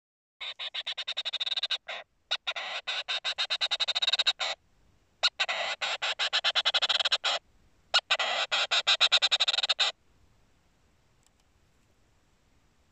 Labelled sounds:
Markham's Storm Petrel (Hydrobates markhami)
- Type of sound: begging call, hatchling or nestling
- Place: Arica (near Chaca), Arica, Arica y Parinacota, Chile
- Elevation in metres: 900
- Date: 2021-05-03 08:30